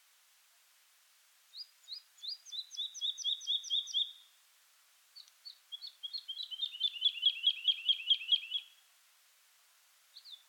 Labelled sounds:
Woodlark (Lullula arborea)
- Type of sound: song